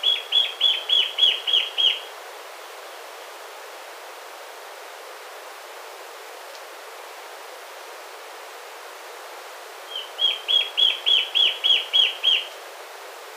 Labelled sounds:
Slender Antbird (Rhopornis ardesiacus)
- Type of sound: song